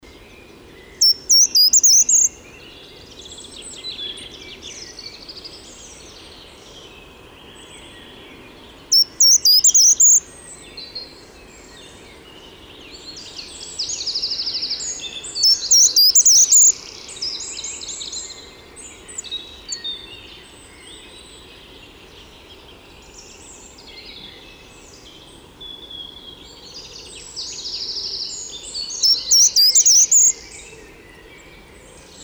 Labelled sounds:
Short-toed Treecreeper (Certhia brachydactyla)
- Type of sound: song
- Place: Lonnekerberg-West, Enschede, Overijssel, Netherlands
- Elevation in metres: 50
- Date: 2019-03-23 08:33